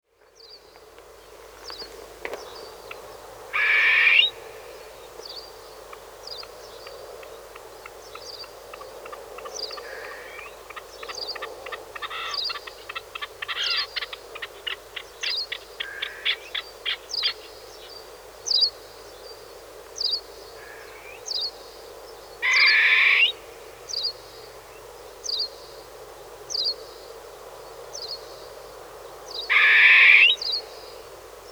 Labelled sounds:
Barbary Partridge (Alectoris barbara)
- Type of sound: song
- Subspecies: koenigi
- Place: Isla de Lanzarote (near Teguise), Las Palmas, Canary Islands, Spain
- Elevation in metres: 80
- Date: 2003-03-18 09:00